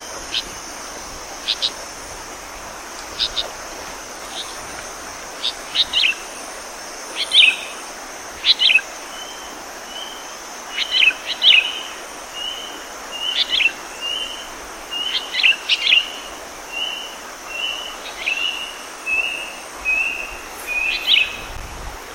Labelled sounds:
Sooty-headed Bulbul (Pycnonotus aurigaster)
- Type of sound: song
- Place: Gunung Halimun NP, West Java, Indonesia
- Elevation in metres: 1300
- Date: 2014-09-28 15:30